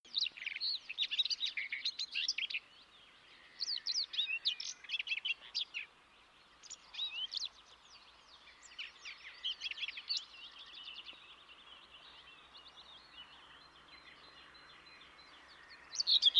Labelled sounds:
Common Whitethroat (Curruca communis)
- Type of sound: imitation, song, mimicry/imitation
- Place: Hjälstaviken, Uppland, Sweden
- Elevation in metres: 0
- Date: 2015-05-27 10:00